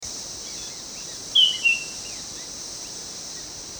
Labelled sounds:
Cardinal Myzomela (Myzomela cardinalis)
- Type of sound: call
- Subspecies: sanfordi
- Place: Lavungu, Rennell Island, Solomon Islands
- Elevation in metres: 80